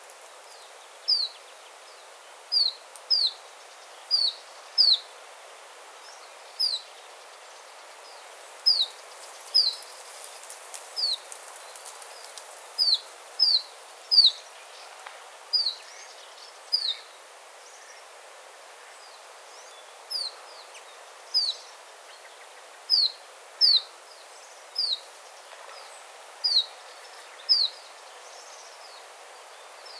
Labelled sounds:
Iberian Chiffchaff (Phylloscopus ibericus)
- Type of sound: call
- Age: adult
- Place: Ervedal, Avis, Portalegre, Portugal
- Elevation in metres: 200
- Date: 2024-03-25 09:00
- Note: Calling while feeding in a small tree, aprox 3 m from me. Editing: High-pass filter